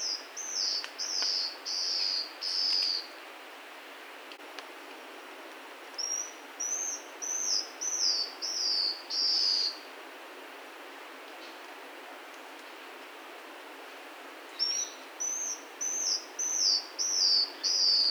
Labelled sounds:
Scaled Antbird (Drymophila squamata)
- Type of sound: song